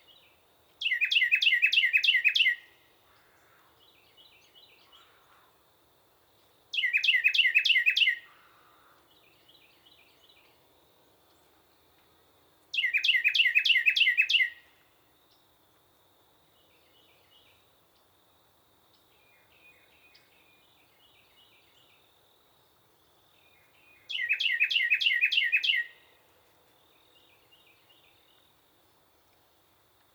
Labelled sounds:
Carolina Wren (Thryothorus ludovicianus)
- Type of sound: call